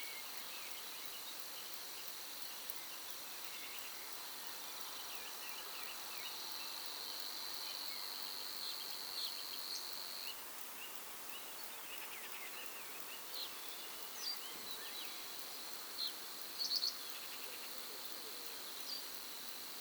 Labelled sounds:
Savi's Warbler (Locustella luscinioides)